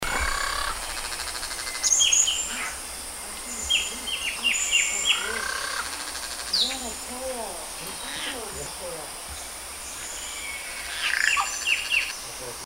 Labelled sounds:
Grey Treepie (Dendrocitta formosae)
- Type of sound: call
- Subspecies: assimilis
- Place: Kaeng Krachan National Park, KM 26-29, Phetchaburi, Thailand
- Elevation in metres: 750
- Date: 2012-01-25
- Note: A pair calling back and forth up slope from us